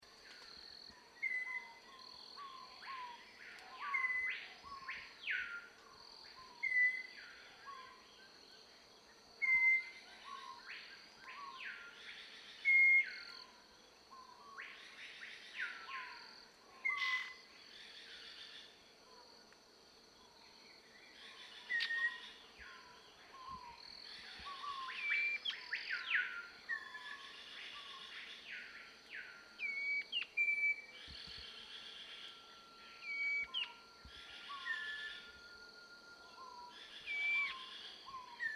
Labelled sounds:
Southern Nightingale-Wren (Microcerculus marginatus)
- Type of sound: song
- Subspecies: marginatus
- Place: Parauapebas, State of Pará, Brazil
- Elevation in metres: 200
- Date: 2019-09-23 07:30